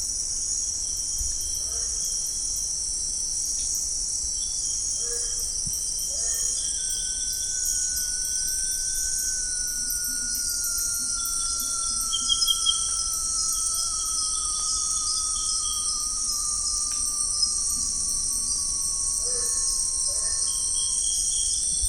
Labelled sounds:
White-winged Potoo (Nyctibius leucopterus)
- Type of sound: song